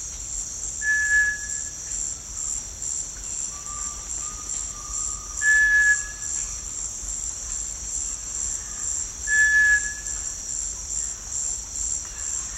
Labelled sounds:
Cinereous Tinamou (Crypturellus cinereus)
- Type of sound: song